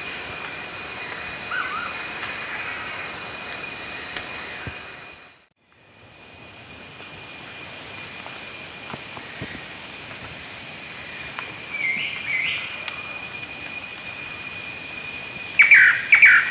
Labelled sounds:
Blue-backed Manakin (Chiroxiphia pareola)
- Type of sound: song